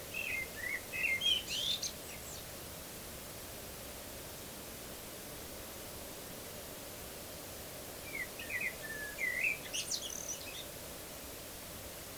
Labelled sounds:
Common Blackbird (Turdus merula)
- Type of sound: song